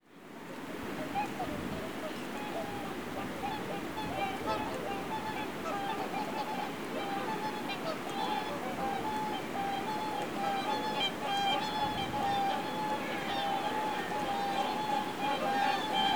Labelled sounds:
Whooper Swan (Cygnus cygnus)
- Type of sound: call
- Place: Rohrspitz, Rheindelta, Vorarlberg, Austria
- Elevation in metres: 400
- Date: 2022-01-08 13:15